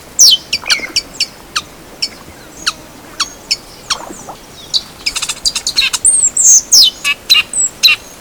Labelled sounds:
Kilombero Weaver (Ploceus burnieri)
- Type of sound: song
- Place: Kilombero river (sailing on the river), near Ifakara bridge, Ulanga, Morogoro Region, Tanzania
- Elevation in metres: 245
- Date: 2019-06-29 14:18